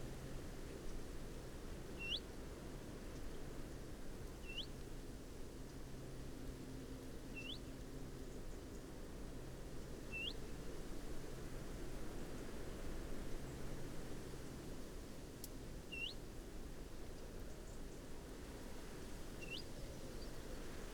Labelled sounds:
Willow Warbler (Phylloscopus trochilus)
- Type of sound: call